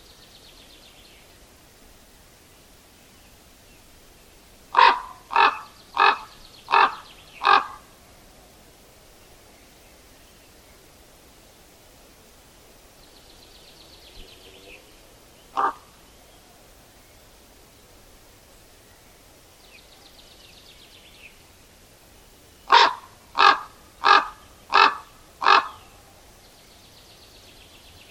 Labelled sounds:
Northern Raven (Corvus corax)
- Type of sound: call